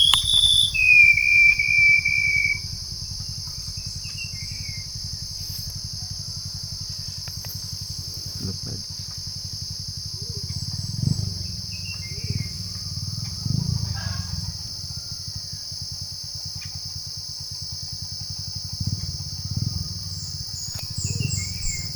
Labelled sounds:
Black Shama (Copsychus cebuensis)
- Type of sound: song
- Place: Nug As Alcoy Cebu, Philippines
- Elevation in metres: 150
- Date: 2018-06-02 08:30